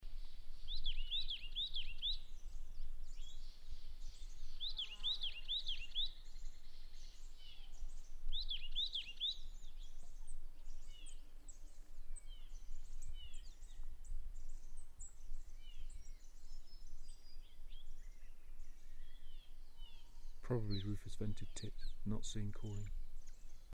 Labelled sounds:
Rufous-vented Tit (Periparus rubidiventris)
- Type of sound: song
- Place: India Mandala Pass, Arunachal Pradesh, India
- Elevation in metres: 2500
- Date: 2011-04-15 11:00